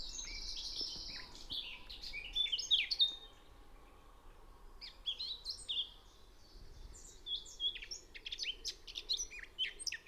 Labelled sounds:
Eurasian Blackcap (Sylvia atricapilla)
- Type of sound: song
- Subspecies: atricapilla
- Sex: male
- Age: adult
- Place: Ryedale District (near West Lutton), North Yorkshire, England, United Kingdom
- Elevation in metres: 100
- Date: 2021-05-02 06:39